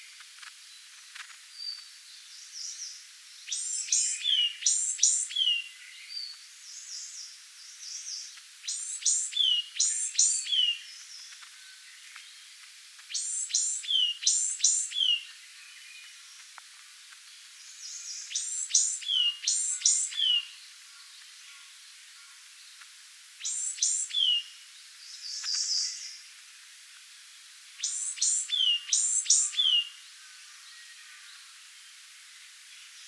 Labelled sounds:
Owston's Tit (Sittiparus owstoni)
- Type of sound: song
- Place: Miyakejima, Tokyo, Japan
- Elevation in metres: 60
- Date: 2018-04-09 06:00